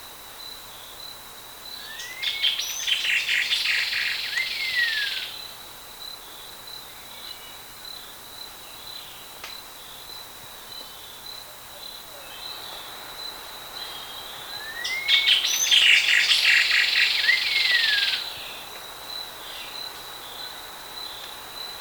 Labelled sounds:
Black-winged Saltator (Saltator atripennis)
- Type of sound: song
- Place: Bremen-Cuchillas, Vereda Cruces, Filandia, Quindío, Colombia
- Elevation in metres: 1890
- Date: 2008-02-07 07:10
- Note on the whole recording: ID accurancy: 100%. Habitat: Subcanopy of low montane forest. Code: OHM023B_0605 Saltator atripennis. Equipment: Marantz PMD 222 with Sennheiser ME 66, TDK 60 SA-II